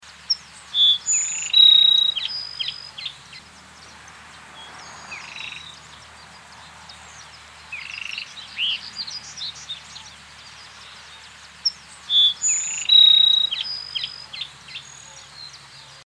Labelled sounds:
Grassland Sparrow (Ammodramus humeralis)
- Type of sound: song
- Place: Margem do Rio Turvo, Olímpia, São Paulo, Brazil
- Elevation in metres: 480
- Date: 2018-01-20 11:43